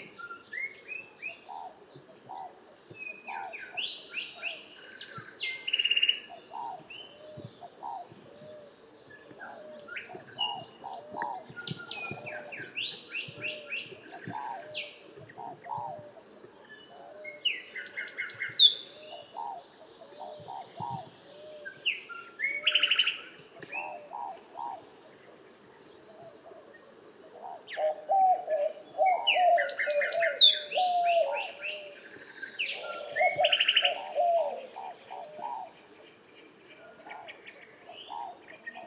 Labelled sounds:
Inca Dove (Columbina inca)